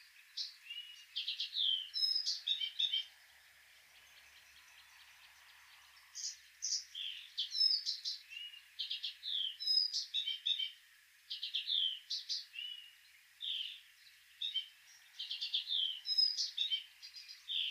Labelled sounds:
Blyth's Reed Warbler (Acrocephalus dumetorum)
- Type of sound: song